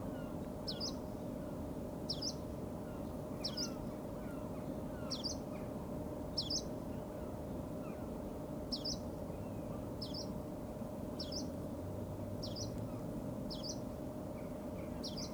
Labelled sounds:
Hume's Leaf Warbler (Phylloscopus humei)
- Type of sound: call
- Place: Liepāja, Liepājas pilsēta, City of Liepāja, Latvia
- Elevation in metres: 0
- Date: 2019-12-23 09:10